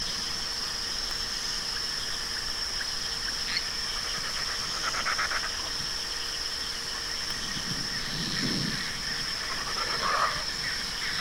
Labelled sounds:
South American Snipe (Gallinago paraguaiae)
- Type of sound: song
- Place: Gran Sabana northern side, Bolivar, Venezuela
- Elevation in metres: 1100
- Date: 2002-07-25 18:30
- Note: ID certainty 90%. (Archiv. tape 153 side A track 18 seq. B)